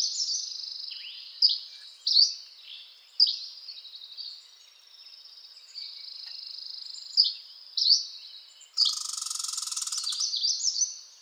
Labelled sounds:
American Dusky Flycatcher (Empidonax oberholseri)
- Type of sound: dawn song